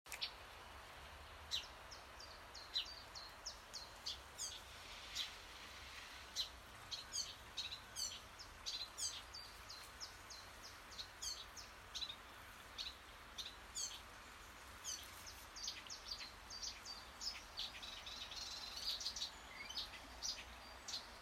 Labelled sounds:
Marsh Warbler (Acrocephalus palustris)
- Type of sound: dawn song, imitation, song
- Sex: male
- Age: adult
- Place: Arrondissement d'Annecy (near Poisy), Haute-Savoie, Auvergne-Rhône-Alpes, France
- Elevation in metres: 460
- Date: 2022-06-03 08:30